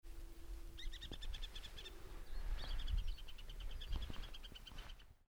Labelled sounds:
Pallid Harrier (Circus macrourus)
- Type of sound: alarm call
- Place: Province of Groningen, Netherlands
- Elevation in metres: 0
- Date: 2018-06-17 11:00
- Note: Female of first breeding pair in the Netherlands above nest with 5 juveniles during positioning of protective cage